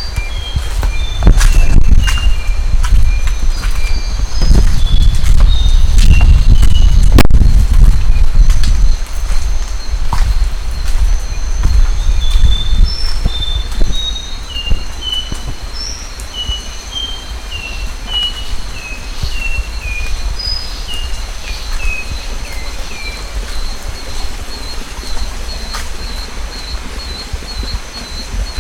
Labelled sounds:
Northern Nightingale-Wren (Microcerculus philomela)